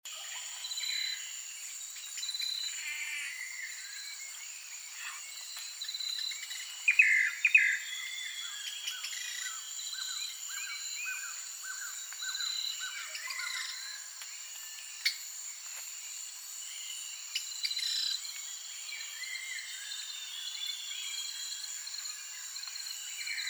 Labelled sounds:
Black-and-white Tody-Flycatcher (Poecilotriccus capitalis)
- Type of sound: call, song
- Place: Explornapo Lodge, Rio Sucusari, Loreto, Peru
- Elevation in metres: 100
- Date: 2013-12-30 06:30
- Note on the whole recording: Response to playback from four+ (a pair with young?) individuals (same as in XC163557). Originally responded by coming in high (about 8-10m) in vine tangles at edge of opening in creekside belt of varzea, then dropped down to about 2m. The male was seen most, often sat still for a minute or so while vocalizing before changing perches